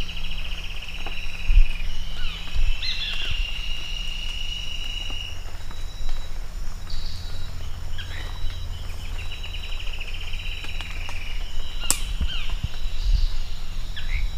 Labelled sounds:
Dusky-chested Flycatcher (Myiozetetes luteiventris)
- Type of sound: song